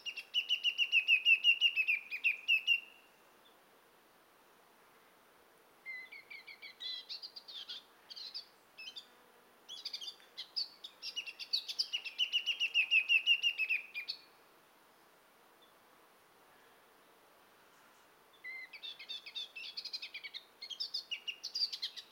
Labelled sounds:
Eurasian Blackcap (Sylvia atricapilla)